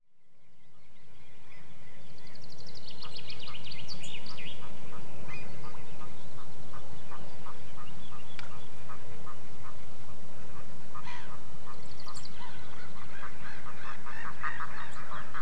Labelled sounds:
Red-throated Loon (Gavia stellata)
- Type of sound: dawn song, flight call, song
- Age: adult
- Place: Hällögern; Västerbotten, Sweden
- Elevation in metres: 0
- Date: 2021-07-12 04:30
- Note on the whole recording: Passive recording with Audiomoth 1.2